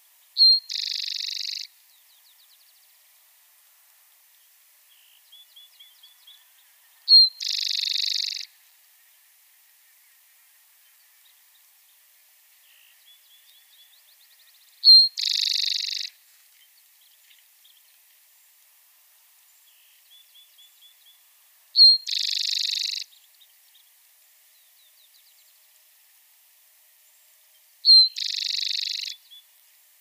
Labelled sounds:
Spotted Towhee (Pipilo maculatus)
- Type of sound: song